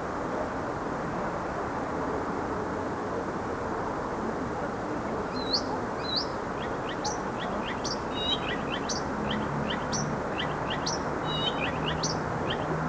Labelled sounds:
Blyth's Reed Warbler (Acrocephalus dumetorum)
- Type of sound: song